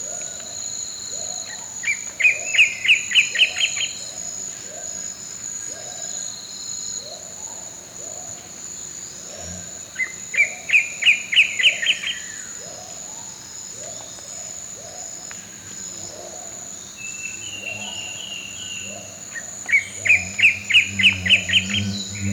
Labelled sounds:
Black Antbird (Cercomacroides serva)
- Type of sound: song